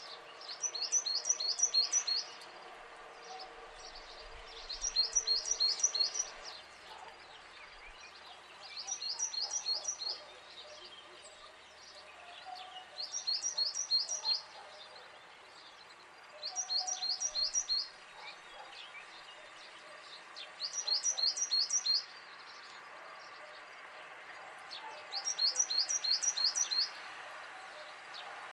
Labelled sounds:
Coal Tit (Periparus ater)
- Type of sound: song